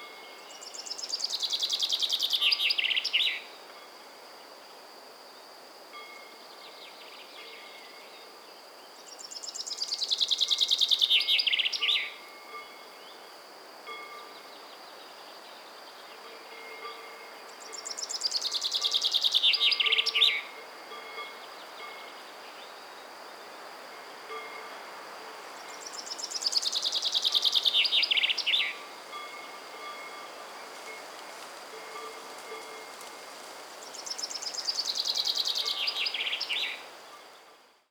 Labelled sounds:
Common Chaffinch (Fringilla coelebs)
- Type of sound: song